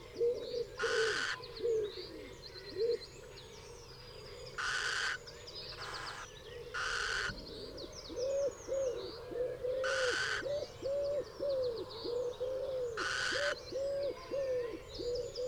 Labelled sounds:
Little Owl (Athene noctua)
- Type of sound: call